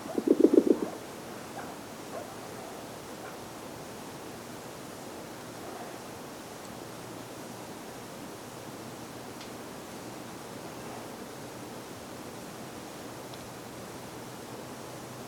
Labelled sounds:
Tawny-browed Owl (Pulsatrix koeniswaldiana)